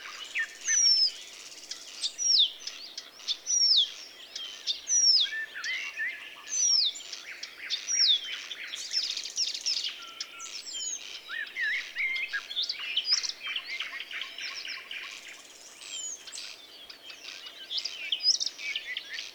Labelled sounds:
Blyth's Reed Warbler (Acrocephalus dumetorum)